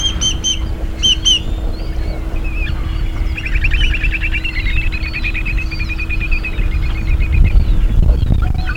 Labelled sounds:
Lesser Yellowlegs (Tringa flavipes)
- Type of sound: call
- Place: Ohio, Magee Marsh, United States
- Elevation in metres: 175
- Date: 2007-05-02